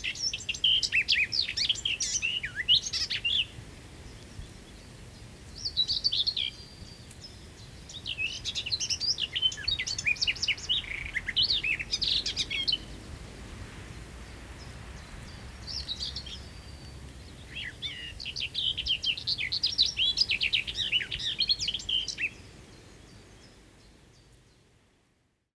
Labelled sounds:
Garden Warbler (Sylvia borin)
- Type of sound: song